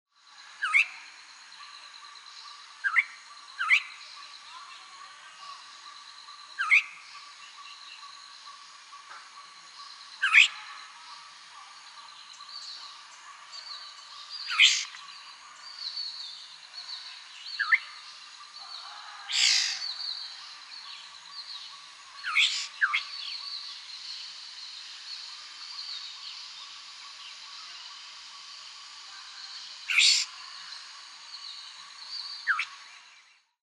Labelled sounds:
Black-hooded Oriole (Oriolus xanthornus)
- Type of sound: call
- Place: Kudawa area, Sri Lanka
- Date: 2016-03-31 17:00